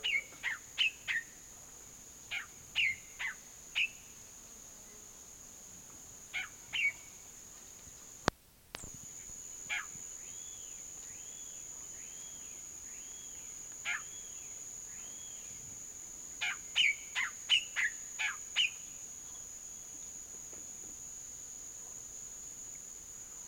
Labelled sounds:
Yellow-tailed Oriole (Icterus mesomelas)
- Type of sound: song